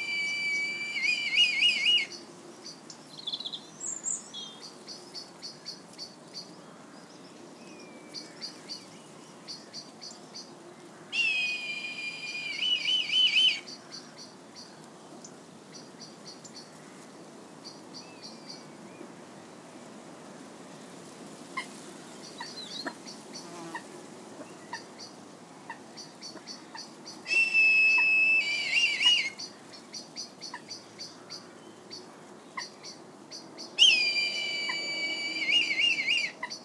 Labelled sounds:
Red Kite (Milvus milvus)
- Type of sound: call